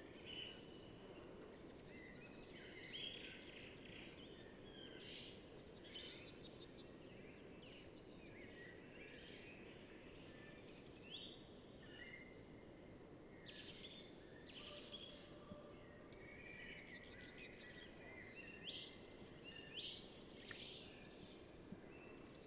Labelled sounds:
Yellowhammer (Emberiza citrinella)
- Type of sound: song